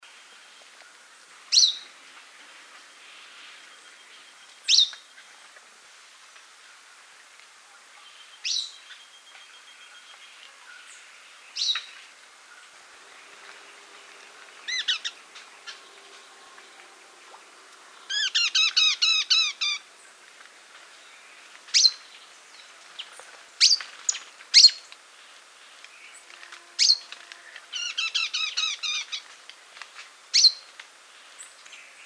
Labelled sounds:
Unicolored Antwren (Myrmotherula unicolor)
- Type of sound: call
- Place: Rio Vermelho, Barra do Una, São Sebastião, São Paulo, Brazil
- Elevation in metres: 10
- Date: 2004-08-16 8:30
- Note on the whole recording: DCB 477-21